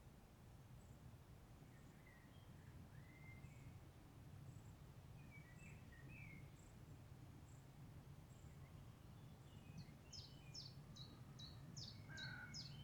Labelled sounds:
Common Chiffchaff (Phylloscopus collybita)